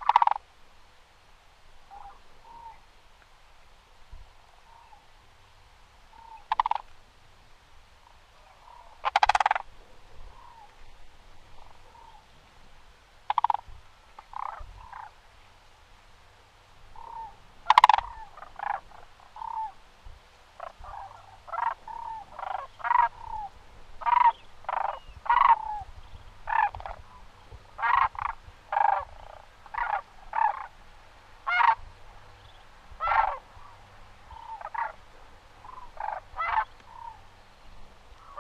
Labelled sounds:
Sandhill Crane (Antigone canadensis)
- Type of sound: ID certainty 100%. (Archiv. tape 500 side A track 354 seq. A)